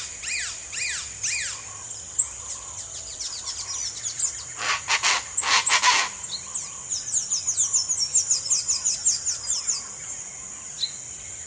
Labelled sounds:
Plain Chachalaca (Ortalis vetula)
- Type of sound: call